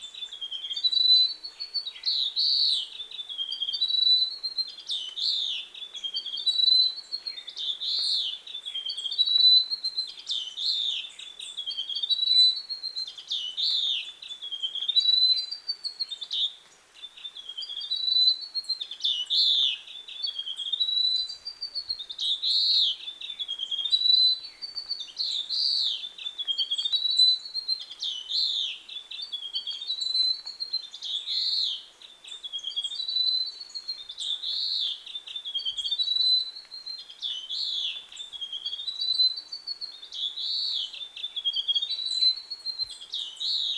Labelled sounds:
Russet-crowned Warbler (Myiothlypis coronata)
- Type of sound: song
- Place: Ulcumano Ecolodge Area, Peru
- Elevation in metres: 2200
- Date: 2018-03-06 06:30